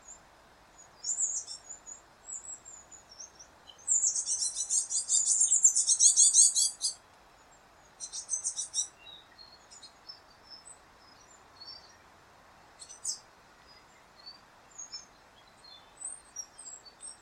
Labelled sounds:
Great Tit (Parus major)
- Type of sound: begging call
- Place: Margem do Rio Minho, Vila Nova de Cerveira, Viana do Castelo, Portugal
- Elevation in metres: 0
- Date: 2023-04-22 14:05